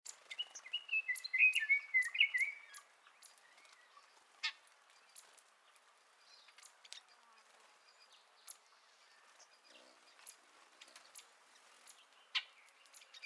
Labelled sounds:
Scott's Oriole (Icterus parisorum)
- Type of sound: call, song
- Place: Portal, Arizona, United States
- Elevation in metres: 1400
- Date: 2009-04-29 12:58
- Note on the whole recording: songs and several types of call along with wheep calls of Hooded